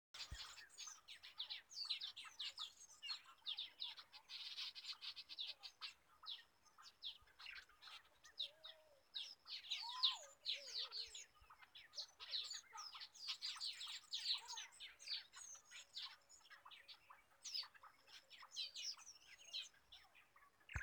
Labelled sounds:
Taveta Weaver (Ploceus castaneiceps)
- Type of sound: call, song
- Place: kwakilusu, oloitoktok, Kenya
- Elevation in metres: 1400
- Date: 2017-11-21 17:22
- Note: several males displaying near their nests